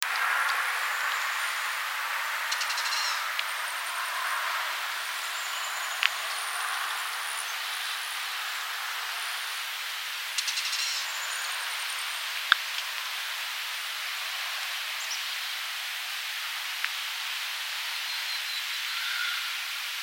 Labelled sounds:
Rufous Hummingbird (Selasphorus rufus)
- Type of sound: wing trill and aerial display
- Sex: male
- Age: adult
- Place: Kelley Point Park, North Portland, Multnomah County, Oregon, United States
- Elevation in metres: 10
- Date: 2020-03-19 14:07